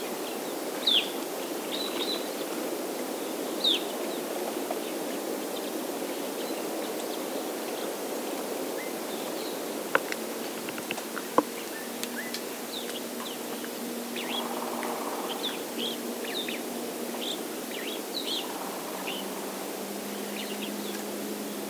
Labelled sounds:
Evening Grosbeak (Hesperiphona vespertina)